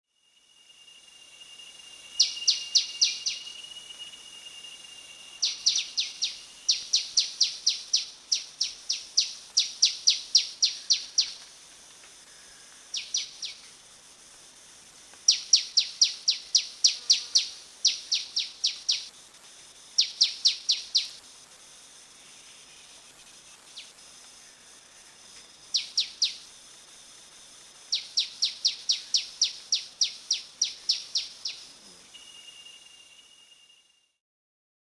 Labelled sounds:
Purple-naped Sunbird (Kurochkinegramma hypogrammicum)
- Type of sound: call
- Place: Danum Valley, Sabah, Borneo, Malaysia
- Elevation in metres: 240